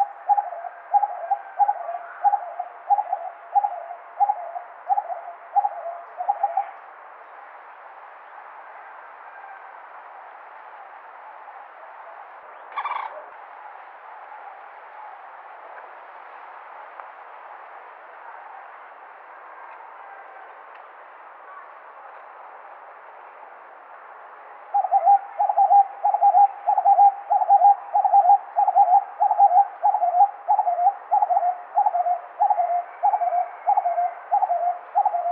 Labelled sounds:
Vinaceous Dove (Streptopelia vinacea)
- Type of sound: song